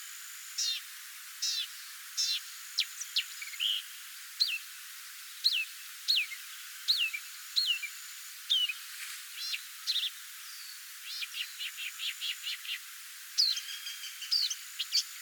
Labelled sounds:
Marsh Warbler (Acrocephalus palustris)
- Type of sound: song